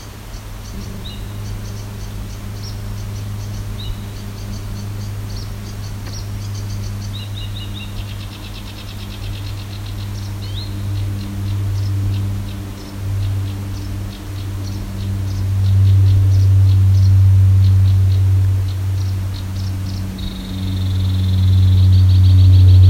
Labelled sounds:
Sedge Warbler (Acrocephalus schoenobaenus)
- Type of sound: song